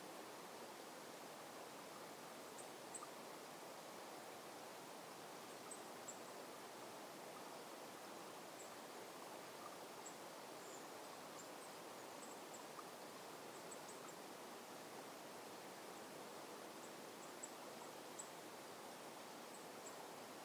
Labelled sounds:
Marsh Tit (Poecile palustris)
- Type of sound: call